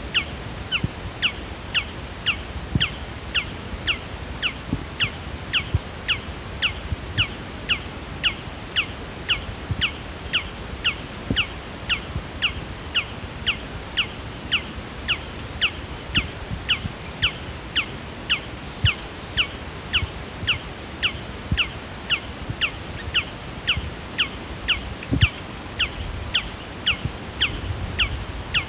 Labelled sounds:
Ampay Tapaculo (Scytalopus whitneyi)
- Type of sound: song